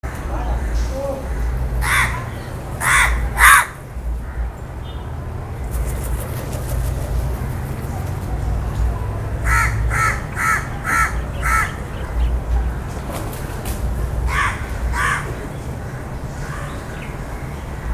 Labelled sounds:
House Crow (Corvus splendens)
- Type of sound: call, wingbeats
- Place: Bardez (near Calangute), North Goa, Goa, India
- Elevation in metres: 10
- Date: 2014-11-16 14:00